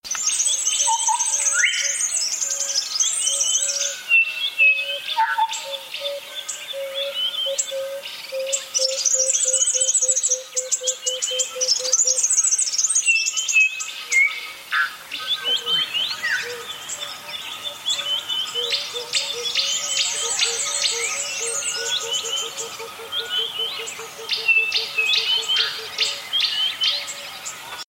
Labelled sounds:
Emerald-spotted Wood Dove (Turtur chalcospilos)
- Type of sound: call
- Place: Port Alfred, Western District, Eastern Cape, South Africa
- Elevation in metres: 200
- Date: 2015-11-28 05:00
- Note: First time I have ever got both the Emerald-spotted Wood-dove and the Tambourine Dove call in one recording. The Tambourine call is from the second half of the recording and it is more on one pitch and stacatto-like